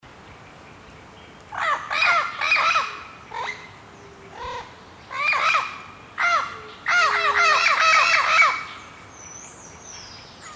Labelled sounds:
Turquoise-fronted Amazon (Amazona aestiva)
- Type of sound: call
- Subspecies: xanthopteryx
- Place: Salta: Aguas Calientes, Reserva Nacional Pizarro, Argentina
- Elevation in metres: 550
- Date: 2019-10-19 07:54
- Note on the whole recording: Two perched birds